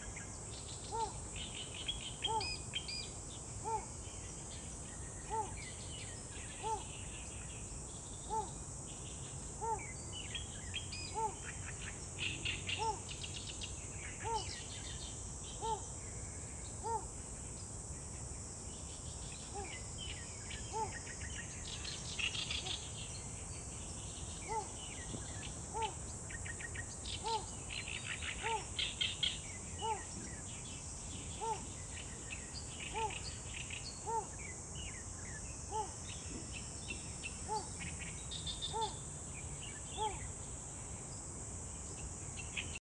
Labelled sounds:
Yellow Bittern (Ixobrychus sinensis)
- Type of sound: song